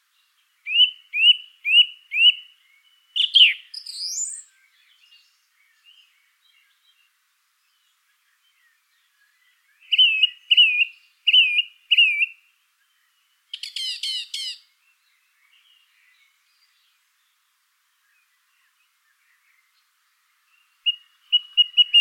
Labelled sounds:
Song Thrush (Turdus philomelos)
- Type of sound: song